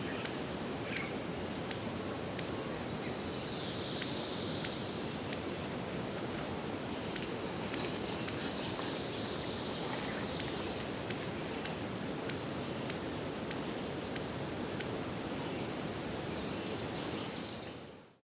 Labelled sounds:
White-bellied Hummingbird (Elliotomyia chionogaster)
- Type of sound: song?